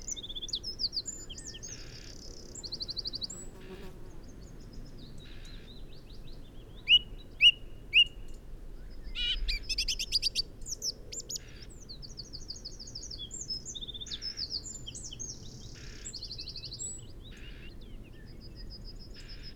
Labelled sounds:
Song Thrush (Turdus philomelos)
- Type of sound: song